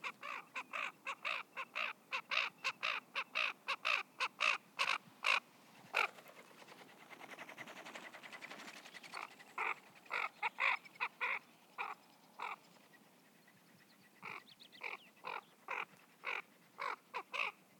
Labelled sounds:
Common Goldeneye (Bucephala clangula)
- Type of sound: flight call
- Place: Grössjön, Umeå, Västerbotten, Sweden
- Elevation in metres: 30
- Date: 2017-05-27 03:41
- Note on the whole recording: Two birds, females or juveniles, circling over the lake for several minutes, seemed to be very upset